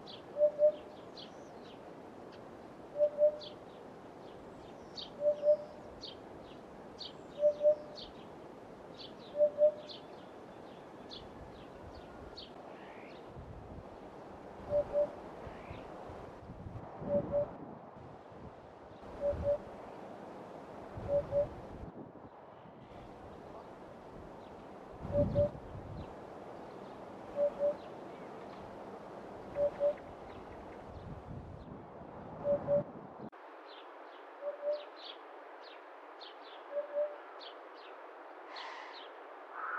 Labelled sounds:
Eurasian Hoopoe (Upupa epops)